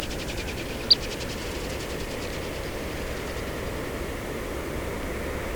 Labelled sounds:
Little Stint (Calidris minuta)
- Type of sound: flight call
- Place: Nordfriesland (near Sankt Peter-Ording), Schleswig-Holstein, Germany
- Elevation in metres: 0
- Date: 2023-08-23 20:30
- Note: 3 waders flying over